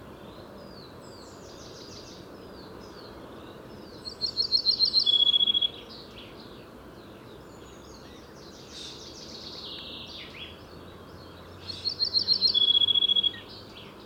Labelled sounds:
Ortolan Bunting (Emberiza hortulana)
- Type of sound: song